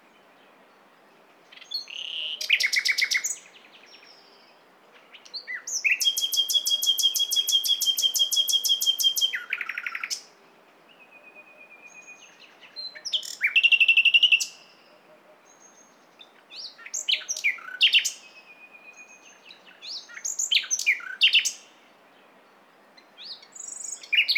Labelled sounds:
Common Nightingale (Luscinia megarhynchos)
- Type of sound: song
- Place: Vacha River Rd, Plovdiv Province, Bulgaria
- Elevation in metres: 200
- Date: 2022-05-04 10:10